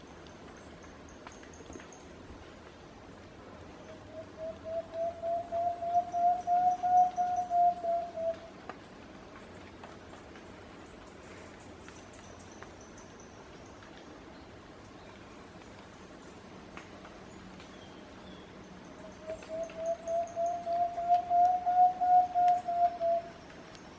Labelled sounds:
Plain-backed Antpitta (Grallaria haplonota)
- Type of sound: song
- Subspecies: parambae
- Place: Reserva Natural río Ñambí, Vereda el Barro, Altaquer, Barbacoas, Nariño., Colombia
- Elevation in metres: 1400
- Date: 2017-08-18 03:15